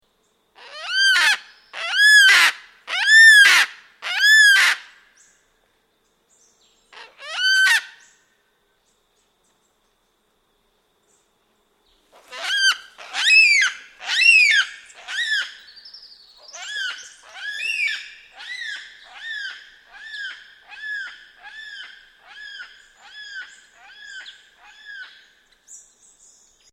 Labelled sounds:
Yellow-tailed Black Cockatoo (Zanda funerea)
- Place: Dunn's Swamp, near Rylstone, NSW, Australia
- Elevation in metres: 668
- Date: 2001-03-19 16:26
- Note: 1 bird perched, then takes flight